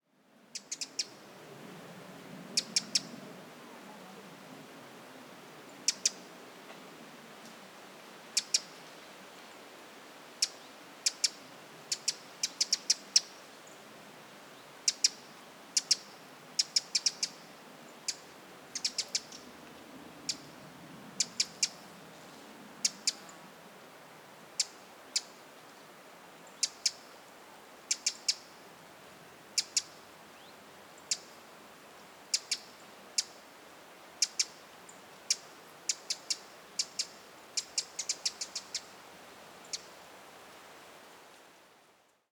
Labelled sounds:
Eurasian Wren (Troglodytes troglodytes)
- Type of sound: call
- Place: Gmina Rajcza (near Rycerka Górna), Powiat żywiecki, Śląskie, Poland
- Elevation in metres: 750
- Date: 2021-09-11 13:45
- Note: Mixed, mountain forest, ME 66, Tascam DR-100 MK III